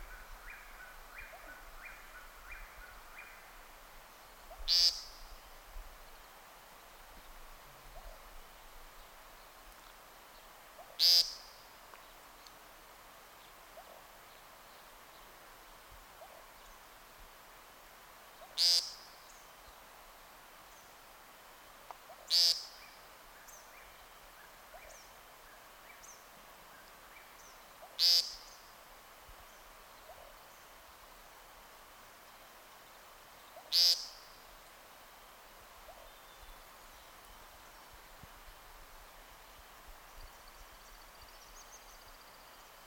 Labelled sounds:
American Woodcock (Scolopax minor)